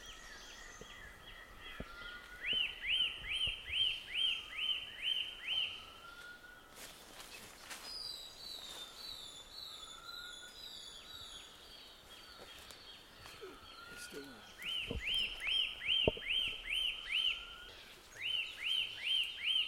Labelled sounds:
Himalayan Cutia (Cutia nipalensis)
- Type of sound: call, song
- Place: Below Bompu Camp Eagles Nest at 1600 m, India
- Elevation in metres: 1600
- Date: 2015-04-03 16:00
- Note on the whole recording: Male calling (singing?) very strongly from exposed treetop. Softer calls from 1:15 are when two other birds flew in; some display seen. Three cuts of same individuals in this recording, all made within a few minutes of each other